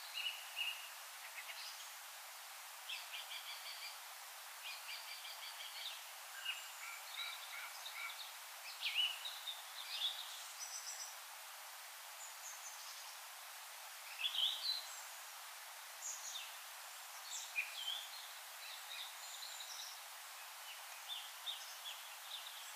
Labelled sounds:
Song Thrush (Turdus philomelos)